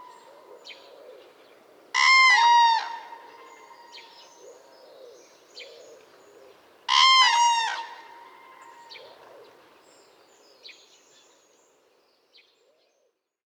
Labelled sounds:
Common Crane (Grus grus)
- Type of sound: call